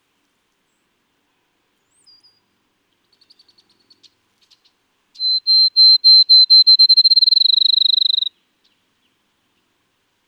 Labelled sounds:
Field Sparrow (Spizella pusilla)
- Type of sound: song